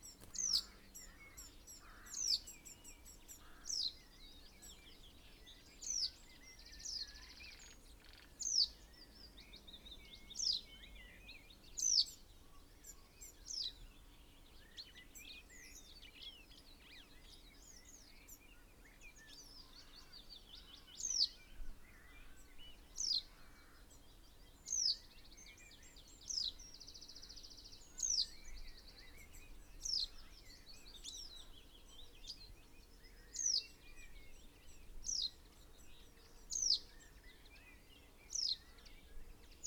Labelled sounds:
Western Yellow Wagtail (Motacilla flava)